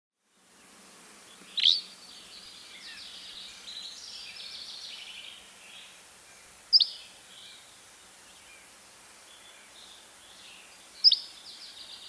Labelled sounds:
American Dusky Flycatcher (Empidonax oberholseri)
- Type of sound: song
- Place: Mount Laguna, Desert View Rd, San Diego County, California, United States
- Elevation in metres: 1800
- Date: 2020-06-15 06:20